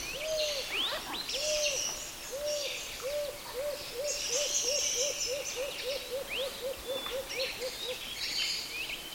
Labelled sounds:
Rose-crowned Fruit Dove (Ptilinopus regina)
- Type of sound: song
- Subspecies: xanthogaster
- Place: Babar, Maluku, Indonesia
- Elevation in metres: 50
- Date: 2014-10-18 10:30